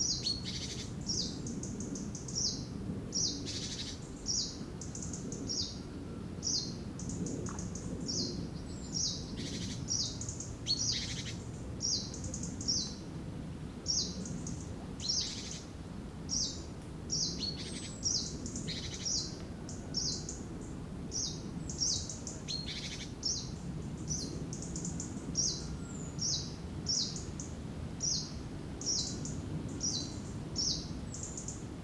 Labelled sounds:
Greenish Warbler (Phylloscopus trochiloides)
- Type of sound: call